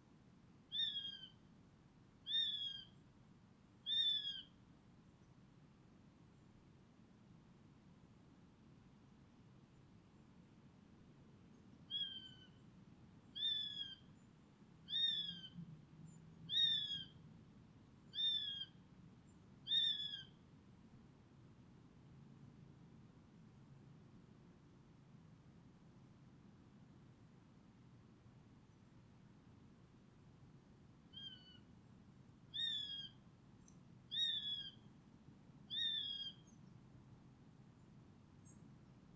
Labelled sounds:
Eurasian Sparrowhawk (Accipiter nisus)
- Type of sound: call